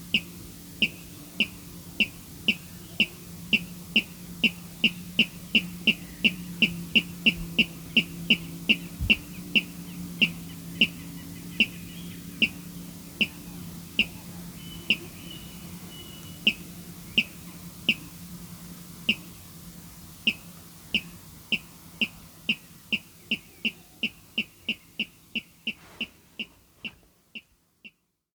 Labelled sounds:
Water Rail (Rallus aquaticus)
- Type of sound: song